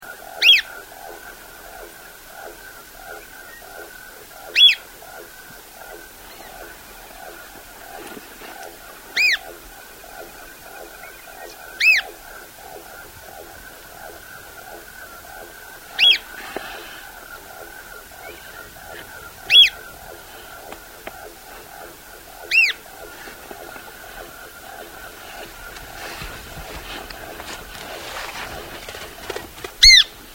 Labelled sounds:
Slender-billed Miner (Geositta tenuirostris)
- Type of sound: alarm call
- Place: Abra del Cóndor, Serranía Huacayoj, Tarija, Bolivia
- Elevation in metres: 2650
- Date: 1994-11-07 7:00
- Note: On the flat ridge crest